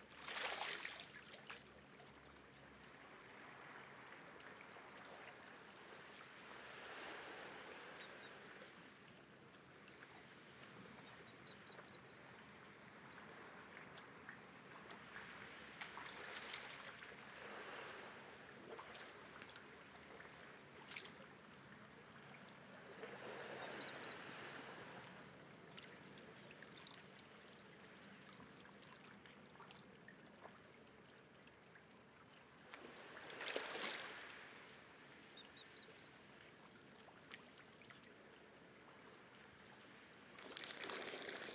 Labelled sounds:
Black Guillemot (Cepphus grylle)